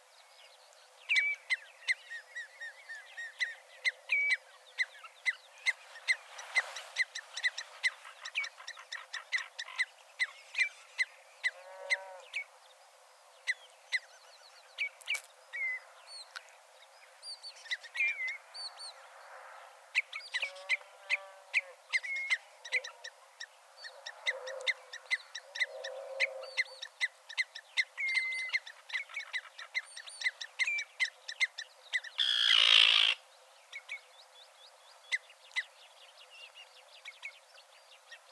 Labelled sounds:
Common Redshank (Tringa totanus)